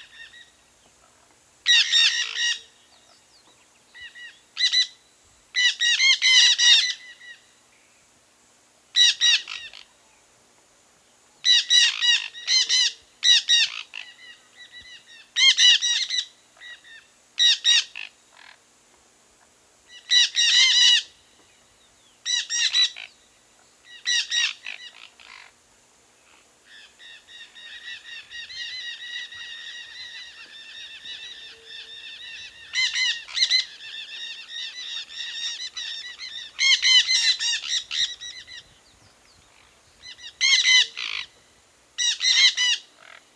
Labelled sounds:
Jandaya Parakeet (Aratinga jandaya)